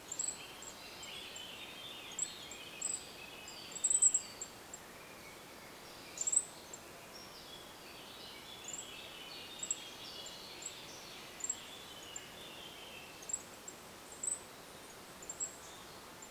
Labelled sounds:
Common Firecrest (Regulus ignicapilla)